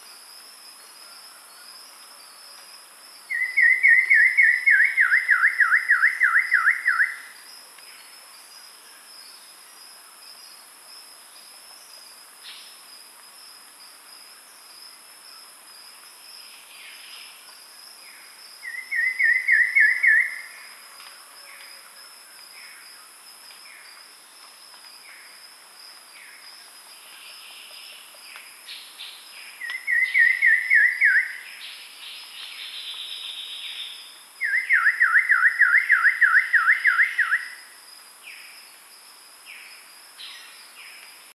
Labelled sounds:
Rüppell's Robin-Chat (Cossypha semirufa)
- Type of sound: song